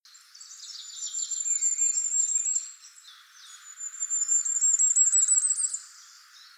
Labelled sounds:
Common Firecrest (Regulus ignicapilla)
- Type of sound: song
- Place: Groenekan, De Bilt, Utrecht, Netherlands
- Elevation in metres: 10
- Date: 2014-04-06 13:03